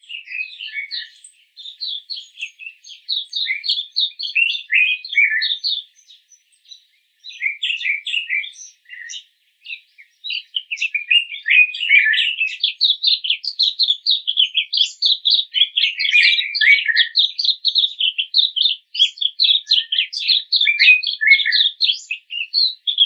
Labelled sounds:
Orange River White-eye (Zosterops pallidus)
- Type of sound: song
- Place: Klerksdorp, Southern DC, North West, South Africa
- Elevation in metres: 1300
- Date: 2018-11-21 05:00
- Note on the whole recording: Just trimmed off some other noises